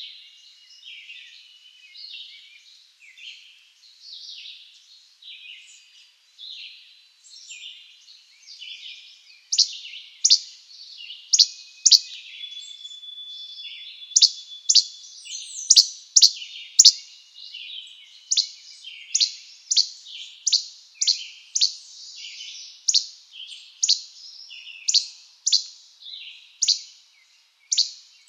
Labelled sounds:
Least Flycatcher (Empidonax minimus)
- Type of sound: song